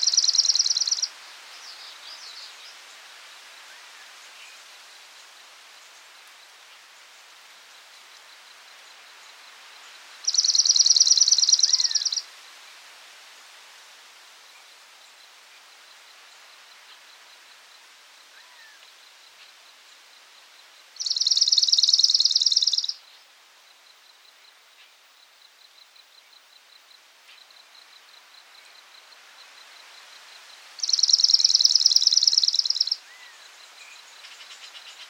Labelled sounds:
Swamp Sparrow (Melospiza georgiana)
- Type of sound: song